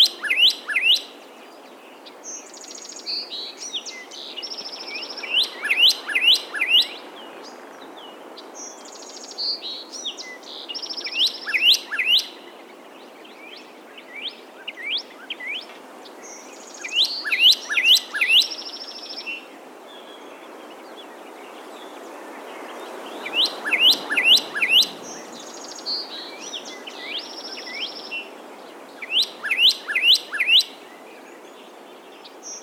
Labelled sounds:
Pyrrhuloxia (Cardinalis sinuatus)
- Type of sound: song